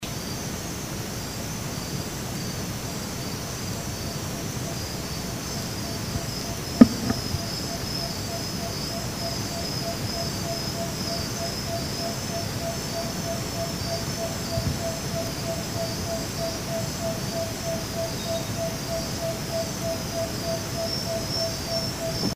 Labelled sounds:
Tawny-bellied Screech Owl (Megascops watsonii)
- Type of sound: song
- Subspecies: usta
- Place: Right bank of Rio Teles Pires, Jacareacanga, Para, Brazil
- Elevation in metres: 190
- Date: 2009-06-02 17:40
- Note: very low piched